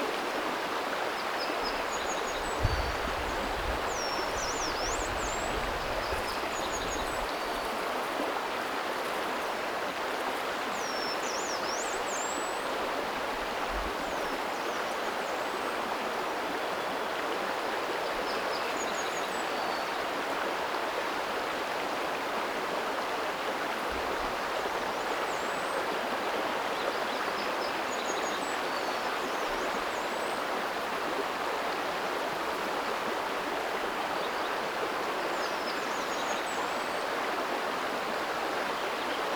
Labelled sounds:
Little Bunting (Emberiza pusilla)
- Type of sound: song